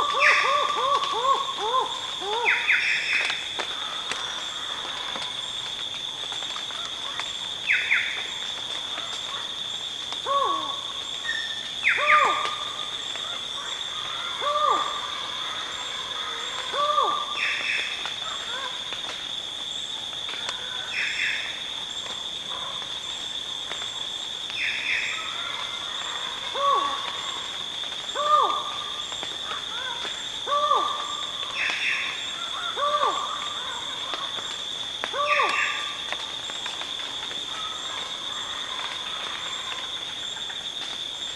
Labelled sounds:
Collared Forest Falcon (Micrastur semitorquatus)
- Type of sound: call